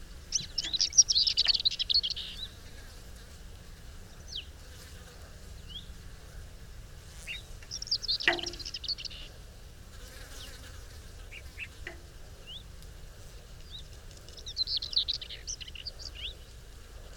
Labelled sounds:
Common Whitethroat (Curruca communis)
- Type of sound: song
- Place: Emek HaMayanot, Yizrael, North District, Israel
- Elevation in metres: 260
- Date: 2019-04-07 09:30